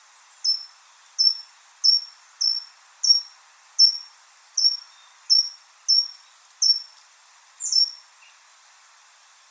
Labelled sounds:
Short-toed Treecreeper (Certhia brachydactyla)
- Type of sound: call
- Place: Genneper Parken, Eindhoven, Noord-Brabant, Netherlands
- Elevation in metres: 20
- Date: 2021-09-22 10:42